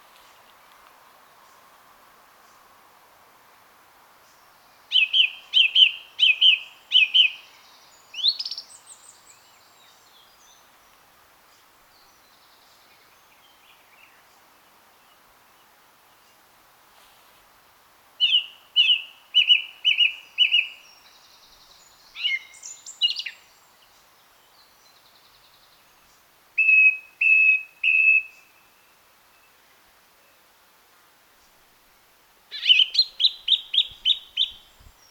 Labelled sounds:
Song Thrush (Turdus philomelos)
- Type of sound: song